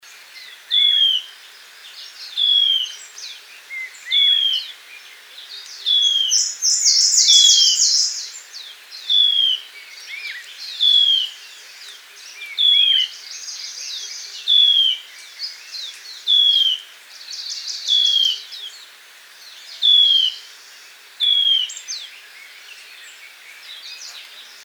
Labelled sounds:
White-collared Yuhina (Parayuhina diademata)
- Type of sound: call
- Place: Emei Shan National Park, Sichuan, China
- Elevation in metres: 2100
- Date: 2006-05-09 09:00